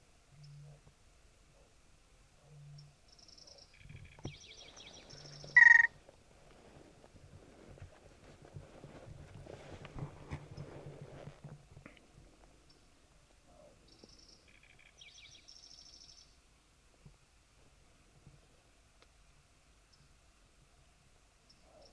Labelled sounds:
Swinhoe's Rail (Coturnicops exquisitus)
- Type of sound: song